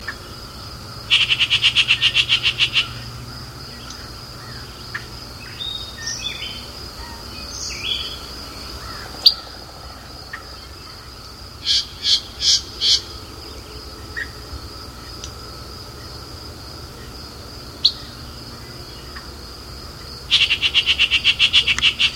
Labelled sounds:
Yellow-breasted Chat (Icteria virens)
- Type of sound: call, song
- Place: Kunkletown, Monroe, Pennsylvania, United States
- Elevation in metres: 280
- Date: 2013-06-05 19:26
- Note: bird stayed hidden in hedgerow/treeline for most of time, but seen briefly when flying between shrubs; first yard record, rare for county